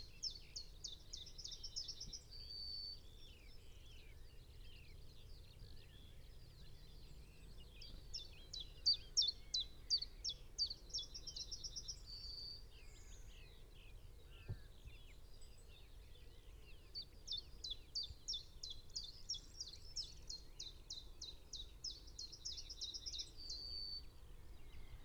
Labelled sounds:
Common Chiffchaff (Phylloscopus collybita)
- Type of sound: song